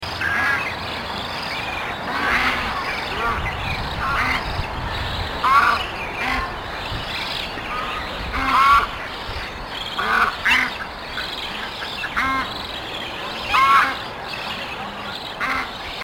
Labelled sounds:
Australian White Ibis (Threskiornis molucca)
- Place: Coburg North, Moreland City, Victoria, Australia
- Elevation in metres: 60
- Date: 2020-12-06 11:00
- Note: Sounds from a nesting colony of about 150 birds